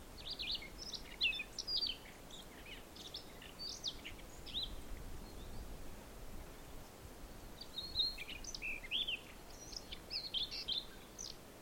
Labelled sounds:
Siberian Rubythroat (Calliope calliope)
- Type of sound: song
- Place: Gorkhi Terelj National Park, Erdene, Tov, Mongolia
- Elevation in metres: 1600
- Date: 2013-06-02 10:00